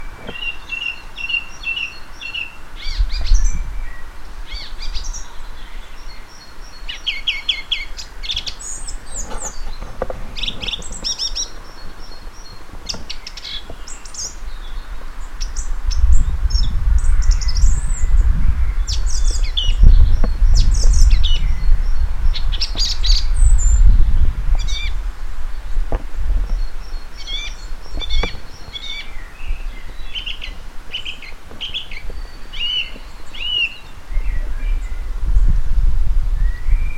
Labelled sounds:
Song Thrush (Turdus philomelos)
- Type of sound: song
- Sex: male
- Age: adult
- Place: Great Britain (near Water End), Hertfordshire, England, United Kingdom
- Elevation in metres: 100
- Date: 2021-03-04 08:35